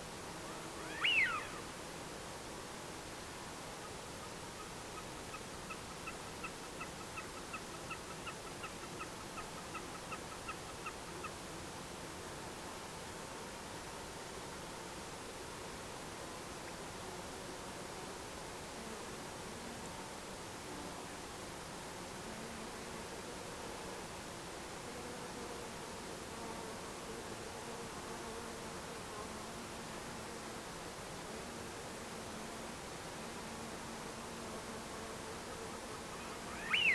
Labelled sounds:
Eurasian Wigeon (Mareca penelope)
- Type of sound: song